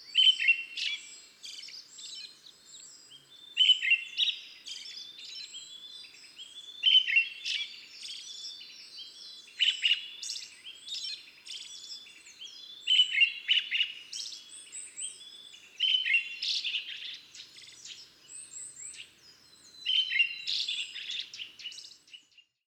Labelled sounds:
Brown-headed Thrush (Turdus chrysolaus)